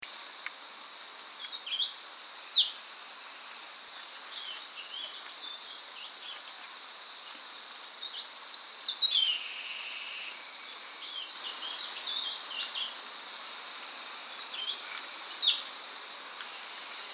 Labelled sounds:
Mountain Leaf Warbler (Phylloscopus trivirgatus)
- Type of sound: song
- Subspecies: trivirgatus
- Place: Gunung Rinjani, above Senaru, Lombok, West Nusa Tenggara, Indonesia
- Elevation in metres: 1218
- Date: 2012-11-14 08:44